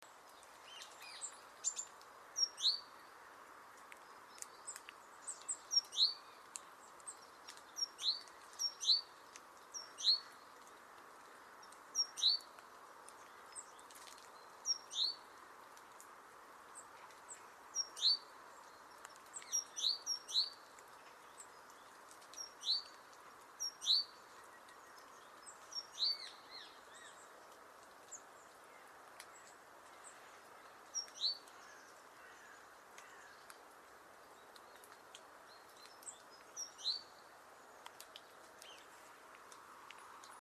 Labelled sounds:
Great Tit (Parus major)
- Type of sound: call
- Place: Neuenheimer Feld, Rhein-Neckar-Kreis (near Heidelberg), Karlsruhe, Baden-Württemberg, Germany
- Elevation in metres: 110
- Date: 2018-12-31 11:43